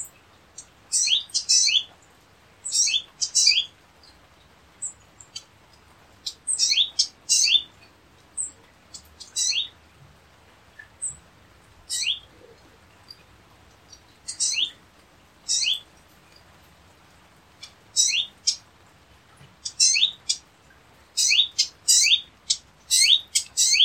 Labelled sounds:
Collared Sunbird (Hedydipna collaris)
- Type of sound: call